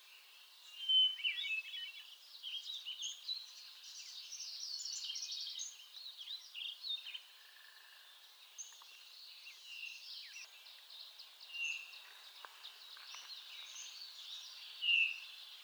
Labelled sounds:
Hermit Thrush (Catharus guttatus)